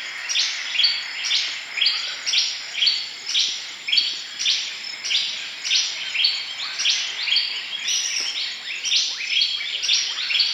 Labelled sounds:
Dusky Myzomela (Myzomela obscura)
- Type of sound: song